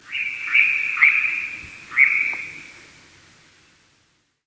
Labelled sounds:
European Nightjar (Caprimulgus europaeus)
- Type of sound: call
- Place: Leivonmäki, Joutsa, Central Finland, Finland
- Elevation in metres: 130
- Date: 2007-05-15 07:00